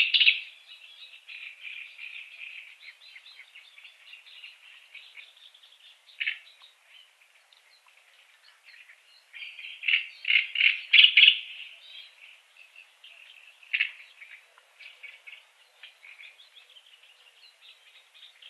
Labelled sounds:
Great Reed Warbler (Acrocephalus arundinaceus)